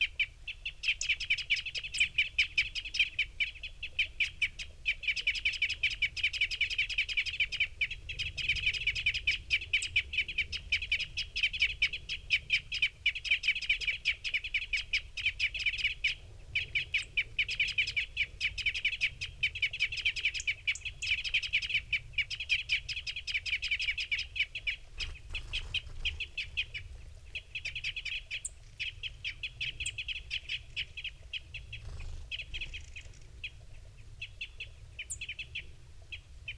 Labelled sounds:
Red Crossbill (Loxia curvirostra)
- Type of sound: call